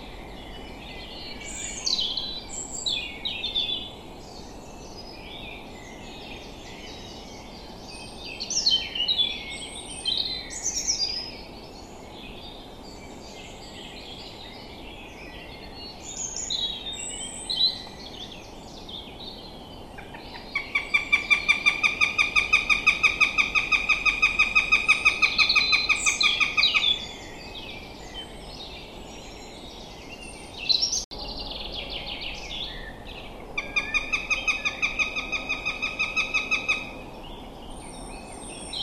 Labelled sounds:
Northern Goshawk (Accipiter gentilis)
- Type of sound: call